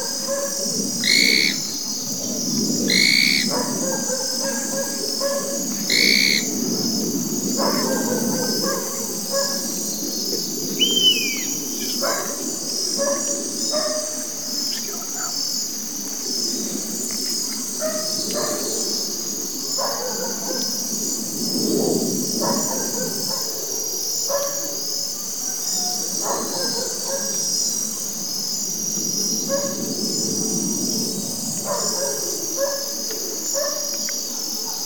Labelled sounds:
Acre Tody-Tyrant (Hemitriccus cohnhafti)
- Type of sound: call